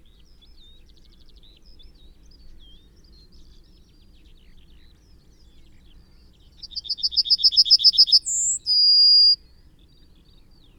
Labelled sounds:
Yellowhammer (Emberiza citrinella)
- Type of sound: song